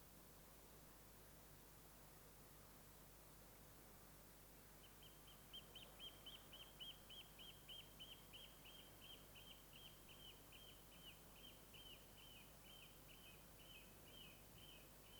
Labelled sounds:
Eurasian Oystercatcher (Haematopus ostralegus)